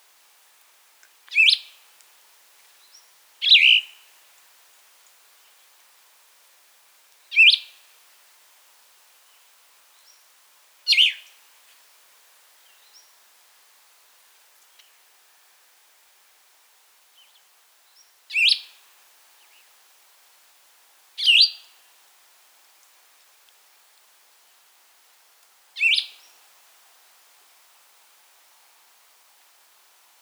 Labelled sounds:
Plumbeous Vireo (Vireo plumbeus)
- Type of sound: song
- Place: Gregory Canyon, Boulder Co., Colorado, United States
- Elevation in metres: 1700
- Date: 2016-05-28 07:06
- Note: This singing bird was accompanied by another individual, perhaps its mate. They were at the high point along the Saddle Rock loop